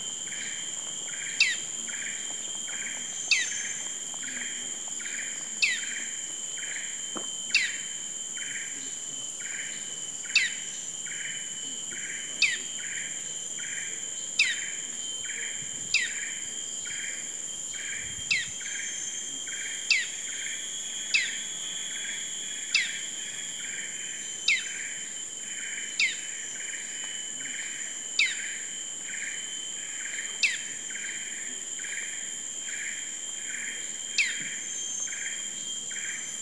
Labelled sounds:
Dark-necked Tailorbird (Orthotomus atrogularis)
- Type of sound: call